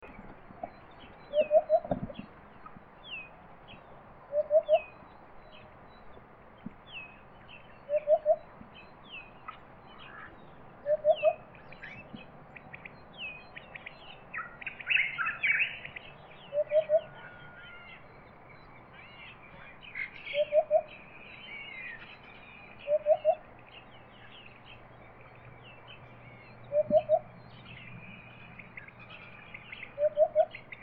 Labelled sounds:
African Hoopoe (Upupa africana)
- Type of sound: song
- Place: Volksrust (near Wakkerstroom), Eastvaal District Council, Mpumalanga, South Africa
- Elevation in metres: 1700
- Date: 2018-12-22 04:16